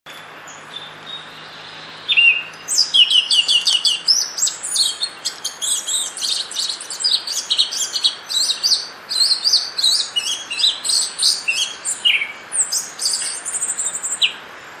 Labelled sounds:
Yellow-legged Thrush (Turdus flavipes)
- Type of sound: song
- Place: Morretes, Paraná, Brazil
- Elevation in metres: 40
- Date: 2017-11-07 08:38